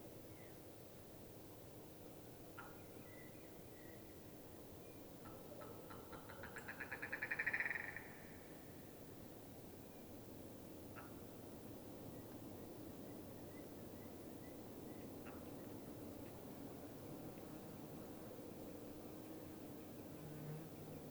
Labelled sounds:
Willow Ptarmigan (Lagopus lagopus)
- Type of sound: song